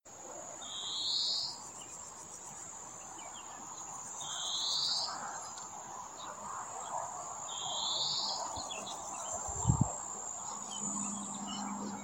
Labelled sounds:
European Greenfinch (Chloris chloris)
- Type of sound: song
- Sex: male
- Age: adult
- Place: Kupina, Općina Oprisavci, Brodsko-posavska županija, Croatia
- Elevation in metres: 80
- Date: 2021-07-21 18:00